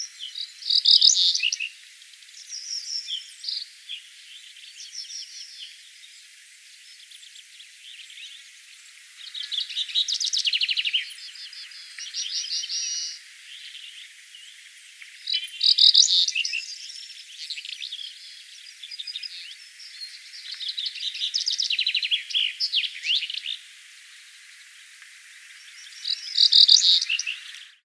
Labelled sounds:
Cinereous Bunting (Emberiza cineracea)
- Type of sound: song
- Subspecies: cineracea
- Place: Ipsilou Monastery, Greece
- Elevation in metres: 320
- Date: 2014-04-23 10:30